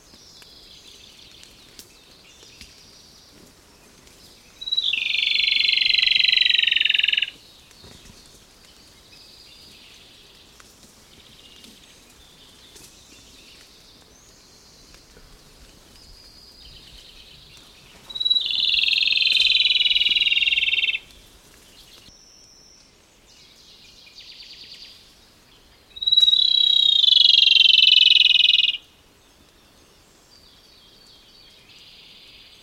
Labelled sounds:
Rufous-tailed Robin (Larvivora sibilans)
- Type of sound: song